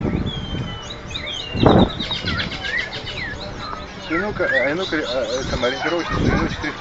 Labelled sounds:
Carib Grackle (Quiscalus lugubris)
- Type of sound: song
- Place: El Burro Orinoco, Venezuela
- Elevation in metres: 225
- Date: 2011-03-21